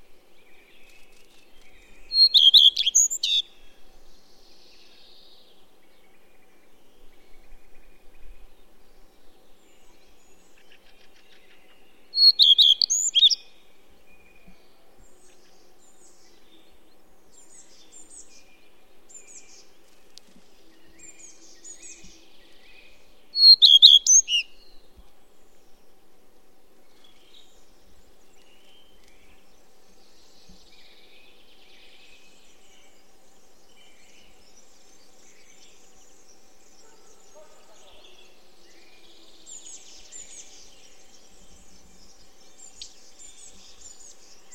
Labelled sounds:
Common Redstart (Phoenicurus phoenicurus)